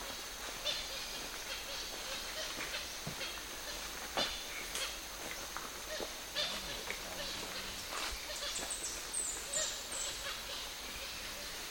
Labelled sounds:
Mindanao Hornbill (Penelopides affinis)
- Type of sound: call